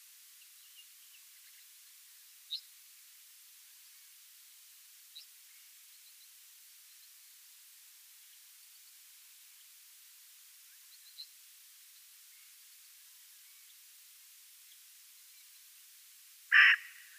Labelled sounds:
Eastern Meadowlark (Sturnella magna)
- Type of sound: call